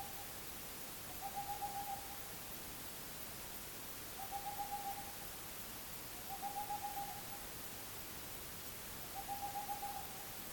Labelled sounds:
Boreal Owl (Aegolius funereus)